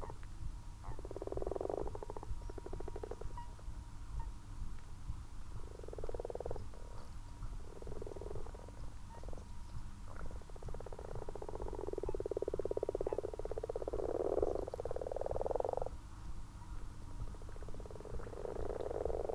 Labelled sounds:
Common Frog (Rana temporaria)
- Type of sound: advertisement call